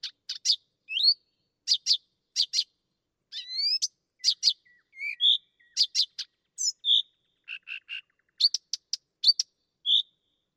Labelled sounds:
Blyth's Reed Warbler (Acrocephalus dumetorum)
- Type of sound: song